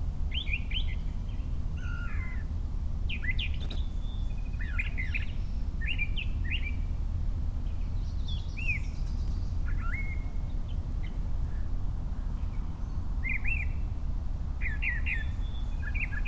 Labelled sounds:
Brown Thrasher (Toxostoma rufum)
- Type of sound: song